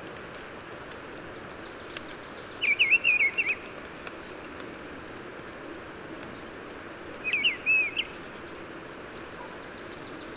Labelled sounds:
Mistle Thrush (Turdus viscivorus)
- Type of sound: song